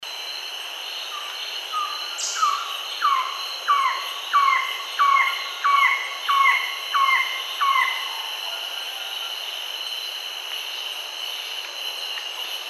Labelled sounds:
Red-naped Trogon (Harpactes kasumba)
- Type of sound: song
- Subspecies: impavidus
- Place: Kubah National Park, nr Park HQ, Sarawak, Malaysia
- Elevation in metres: 180
- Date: 2014-02-18 10:15